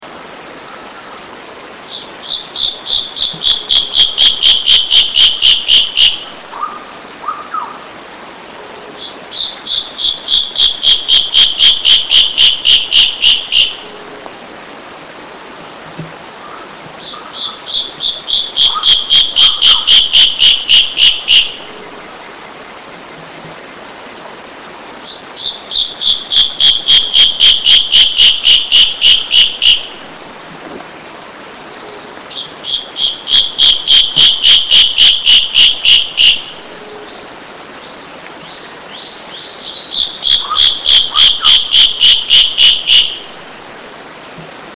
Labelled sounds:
Black-billed Scythebill (Campylorhamphus falcularius)
- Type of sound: song
- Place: Fazenda Santa Rita, Parque Nacional da Serra do Itajaí, Indaial, Santa Catarina, Brazil
- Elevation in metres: 750
- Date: 2007-09-09